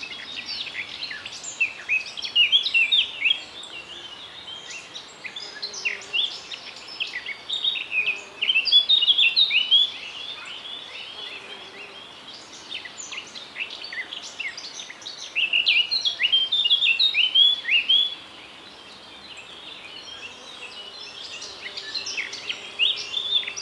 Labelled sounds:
Eurasian Blackcap (Sylvia atricapilla)
- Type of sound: song